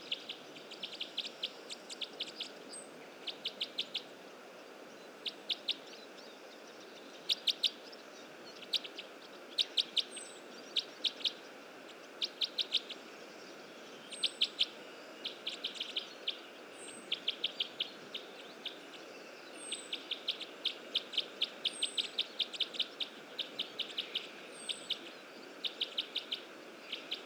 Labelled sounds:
Red Crossbill (Loxia curvirostra)